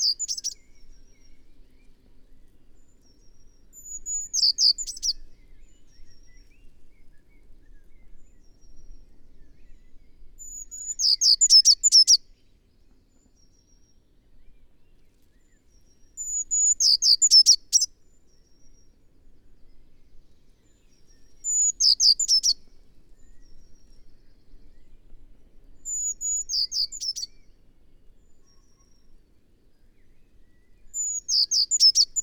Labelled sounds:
Eurasian Blue Tit (Cyanistes caeruleus)
- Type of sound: call